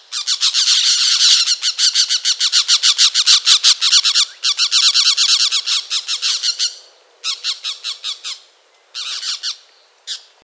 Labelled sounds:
Grey-cheeked Parakeet (Brotogeris pyrrhoptera)
- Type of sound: call